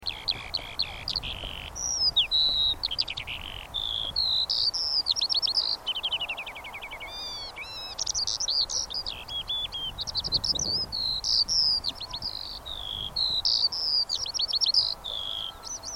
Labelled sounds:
Eurasian Skylark (Alauda arvensis)
- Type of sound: song
- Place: Duna fixa da barra do Anllóns, Ponteceso, Galicia, Spain
- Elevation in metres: 0
- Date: 2021-05-01 12:00